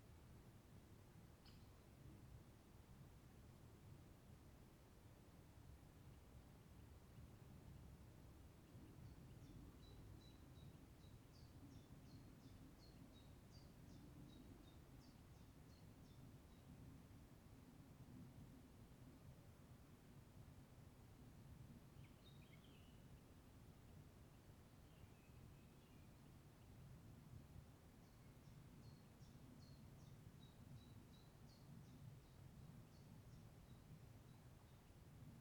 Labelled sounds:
Common Chiffchaff (Phylloscopus collybita)